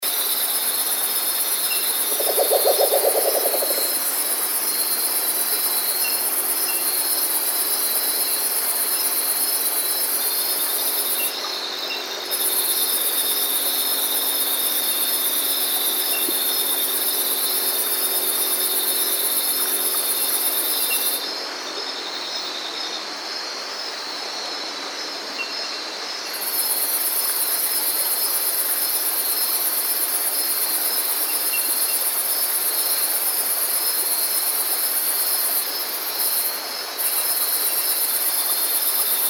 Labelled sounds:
Band-bellied Owl (Pulsatrix melanota)
- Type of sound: song
- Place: Waqanki Lodge, Peru
- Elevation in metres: 1000
- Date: 2014-08-01 22:30
- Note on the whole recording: Natural song from an unseen bird in subcanopy of trees at edge of lodge clearing